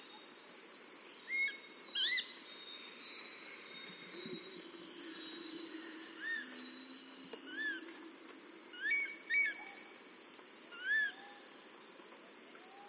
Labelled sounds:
Moluccan Goshawk (Accipiter henicogrammus)
- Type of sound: call
- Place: Maba, Kabupaten Halmahera Timur, Maluku Utara, Indonesia
- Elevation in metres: 500
- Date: 2017-07-09 08:00